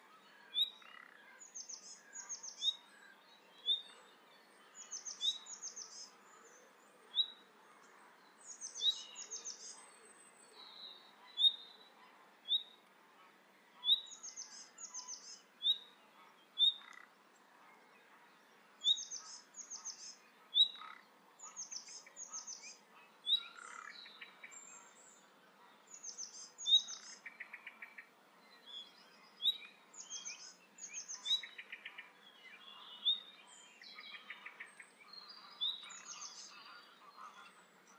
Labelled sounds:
Common Nightingale (Luscinia megarhynchos)
- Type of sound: call
- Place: Dahme-Spreewald (near Königs Wusterhausen), Brandenburg, Germany
- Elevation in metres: 40
- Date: 2020-04-10 06:05